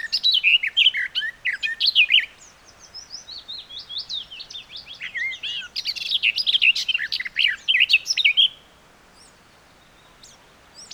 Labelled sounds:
Garden Warbler (Sylvia borin)